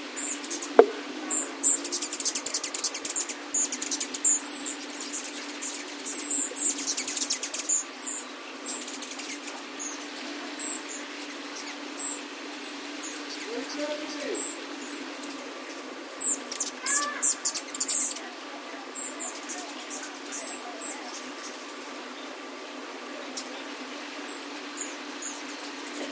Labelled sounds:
Allen's Hummingbird (Selasphorus sasin)
- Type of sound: call